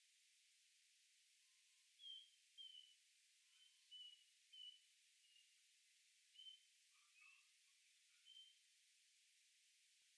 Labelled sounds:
European Golden Plover (Pluvialis apricaria)
- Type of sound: nocturnal flight call
- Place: Great Britain (near Nafferton), East Riding of Yorkshire, England, United Kingdom
- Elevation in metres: 10
- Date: 2020-11-08 18:48